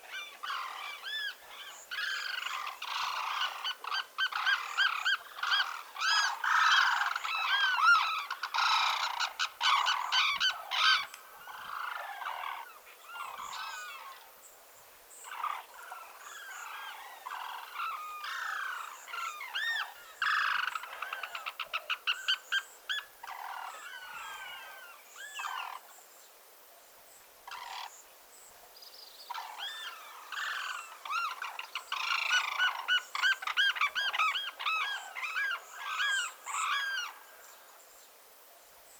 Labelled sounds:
Sarus Crane (Antigone antigone)
- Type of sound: call
- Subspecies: sharpii
- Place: Sarus Crane sanctuary, Kampong Trach District, Cambodia
- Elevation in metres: 0
- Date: 2014-02-09 12:00
- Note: At least 150 birds locally on the ground. Scattered over a wide area